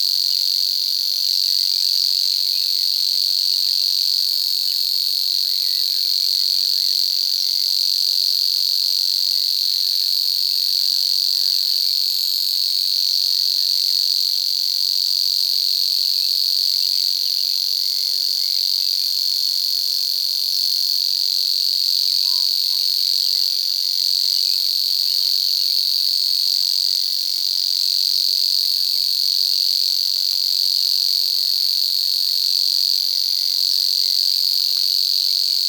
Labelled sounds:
Savi's Warbler (Locustella luscinioides)